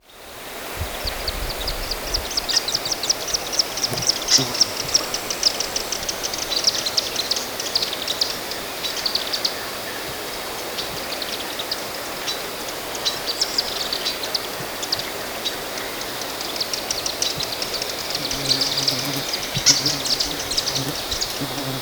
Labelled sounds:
Short-tailed Swift (Chaetura brachyura)
- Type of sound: flight call
- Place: Matoury, La Levée, French Guiana
- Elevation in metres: 10
- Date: 2022-04-29 16:00